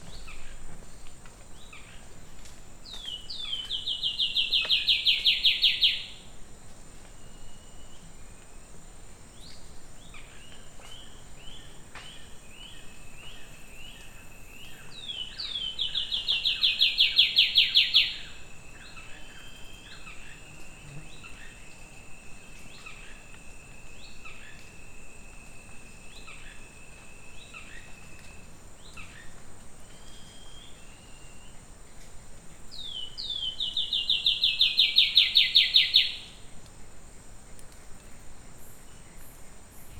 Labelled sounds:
Buff-rumped Warbler (Myiothlypis fulvicauda)
- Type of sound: song
- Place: Los Indios, Pando, BO, Bolivia
- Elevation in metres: 150
- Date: 2005-10-08 09:30
- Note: Habitat: Streamside within intact, tall, moist forest. Weather: Clear; humid. Distance to observer: 15m. Id-ed by: Sight. Sex of main vocalizer: ?. Number vocalizing: 1